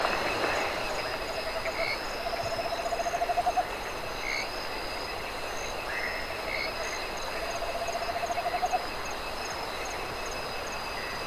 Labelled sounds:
Tropical Screech Owl (Megascops choliba)
- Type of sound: song
- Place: Carajás, Salobo area, Pará, Brazil
- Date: 2005-01-17 18:30
- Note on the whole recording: ID certainty 100%. (Archiv. tape 355 side B track 13 seq. A)